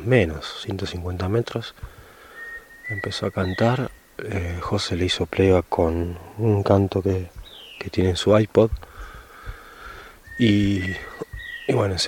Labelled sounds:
Pheasant Cuckoo (Dromococcyx phasianellus)
- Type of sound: song